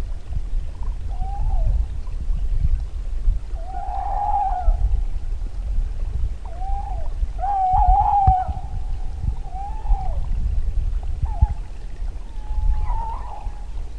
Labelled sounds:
Tawny Owl (Strix aluco)